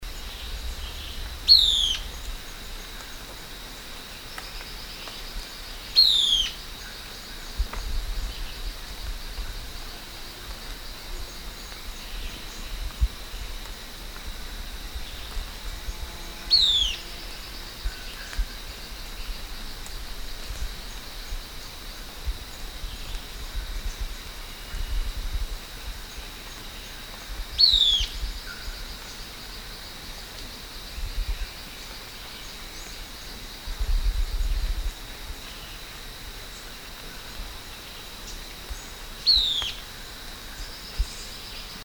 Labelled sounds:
Euler's Flycatcher (Lathrotriccus euleri)
- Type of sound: call
- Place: Serra do Mar State Park. Santa Virgínia, Brazil
- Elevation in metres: 900
- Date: 1998-01-22 08:30